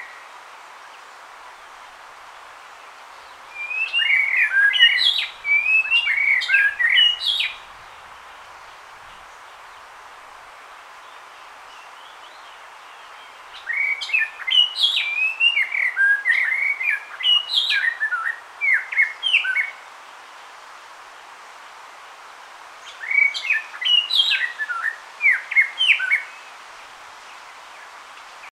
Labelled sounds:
Rüppell's Robin-Chat (Cossypha semirufa)
- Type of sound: song